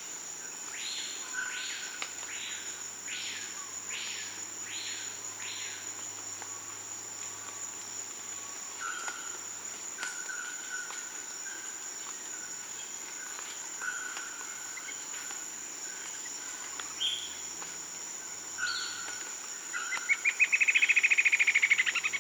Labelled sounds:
Bahia Antwren (Herpsilochmus pileatus)